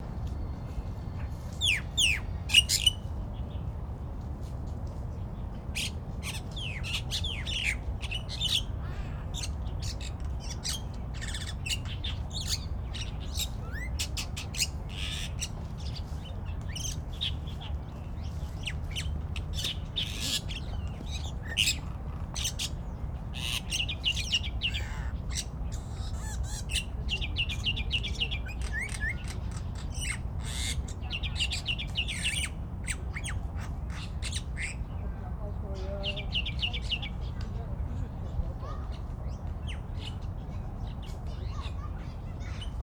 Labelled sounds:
Vinous-breasted Starling (Acridotheres burmannicus)
- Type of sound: song
- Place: Weiwoying Park, Kaohsiung, Taiwan
- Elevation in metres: 10
- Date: 2018-02-17 09:37